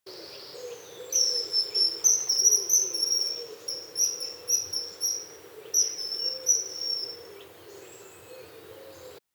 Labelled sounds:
Common Kingfisher (Alcedo atthis)
- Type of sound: call
- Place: Wheldrake Ings NR, York, England, United Kingdom
- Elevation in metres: 10
- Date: 2022-08-07 05:00